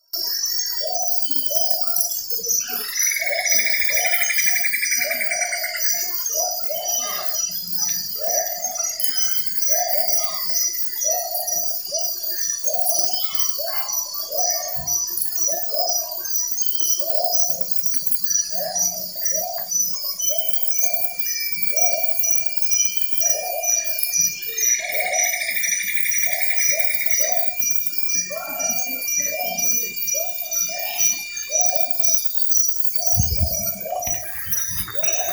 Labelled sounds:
Cinnamon-throated Woodcreeper (Dendrexetastes rufigula)
- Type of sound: song
- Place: Cabildo Cofán Villanueva, Colombia
- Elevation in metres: 300
- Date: 2020-09-04 18:00
- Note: "Guadual", near to houses of little village